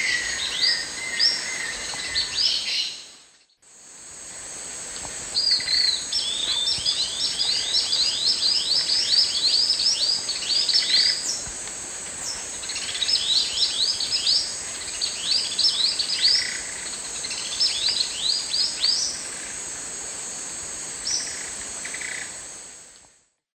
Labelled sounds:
Brown Jacamar (Brachygalba lugubris)